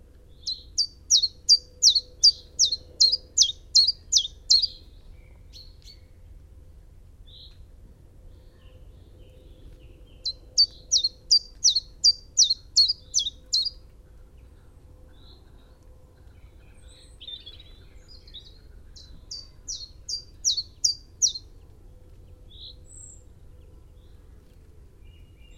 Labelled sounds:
Common Chiffchaff (Phylloscopus collybita)
- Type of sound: song